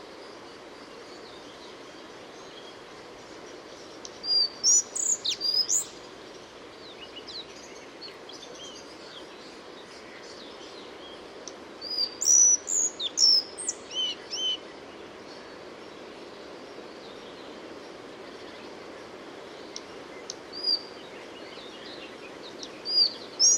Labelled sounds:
Collared Flycatcher (Ficedula albicollis)
- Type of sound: song